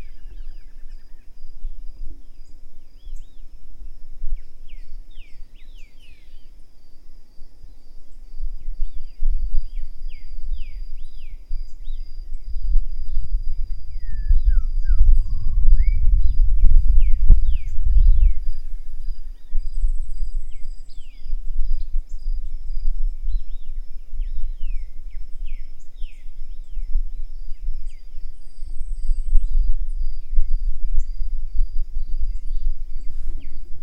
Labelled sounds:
Antioquia Wren (Thryophilus sernai)
- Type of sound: song